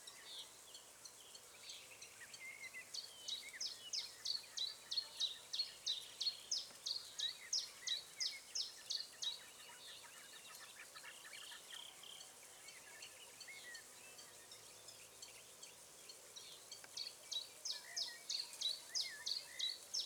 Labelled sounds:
Common Chiffchaff (Phylloscopus collybita)
- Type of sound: song